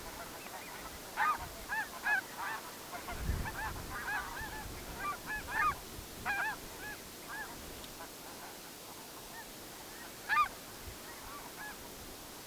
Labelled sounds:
Snow Goose (Anser caerulescens)